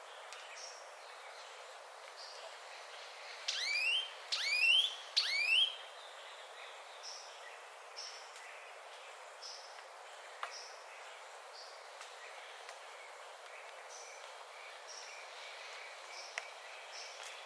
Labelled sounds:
Black-capped Foliage-gleaner (Philydor atricapillus)
- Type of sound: song